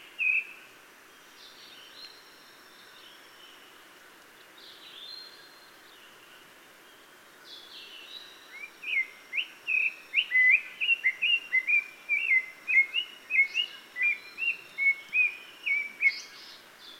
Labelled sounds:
African Thrush (Turdus pelios)
- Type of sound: song